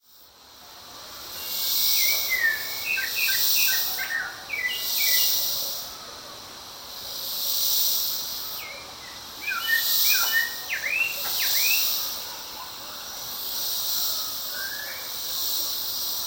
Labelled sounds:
Clay-colored Thrush (Turdus grayi)
- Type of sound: song
- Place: Xalapa Enríquez, Xalapa, Veracruz, Mexico
- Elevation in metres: 1400
- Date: 2016-09-15 20:15
- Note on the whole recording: Noise by Cicadas in the background. Periruban area near to Parque El Haya. Residential. Code: ELHAYA2988IcterusgraduacaudaTurdus_grayi